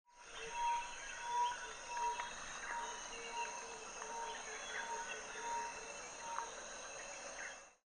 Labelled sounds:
Lowland Sooty Boubou (Laniarius leucorhynchus)
- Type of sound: song
- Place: Ebekawopa (Abrafo)--"stingless bee center" forest patch, Ghana
- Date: 2022-03-28 06:00